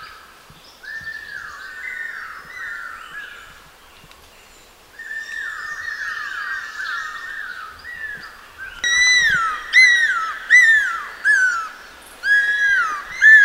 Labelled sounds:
Cuckoo Roller (Leptosomus discolor)